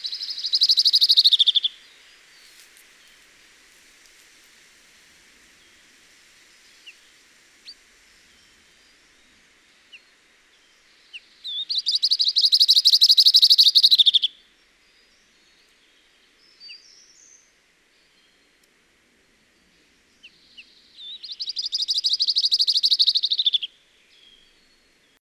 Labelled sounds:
Common Chaffinch (Fringilla coelebs)